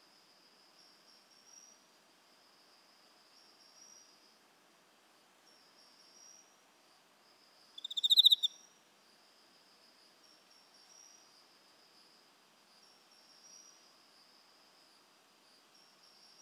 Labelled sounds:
Teleogryllus emma
- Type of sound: calling song